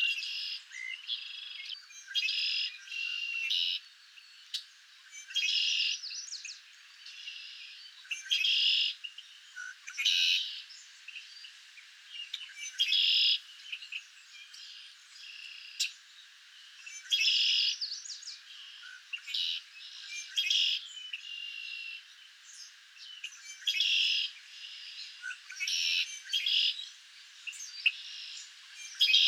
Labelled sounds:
Red-winged Blackbird (Agelaius phoeniceus)